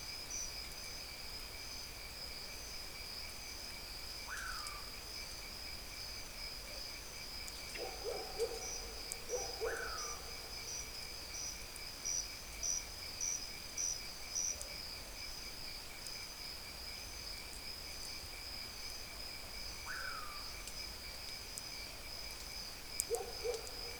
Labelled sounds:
Ocellated Poorwill (Nyctiphrynus ocellatus)
- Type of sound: song